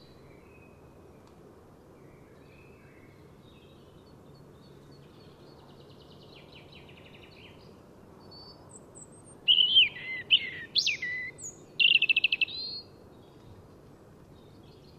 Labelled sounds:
European Robin (Erithacus rubecula)
- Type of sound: song